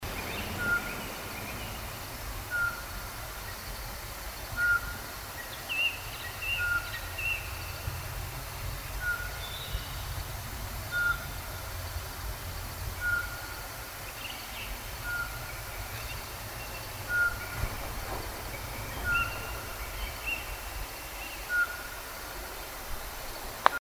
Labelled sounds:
Eurasian Pygmy Owl (Glaucidium passerinum)
- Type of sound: song
- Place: Schaffhausen, Schaffhausen, Canton of Schaffhausen, Switzerland
- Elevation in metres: 800
- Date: 2017-05-10 21:00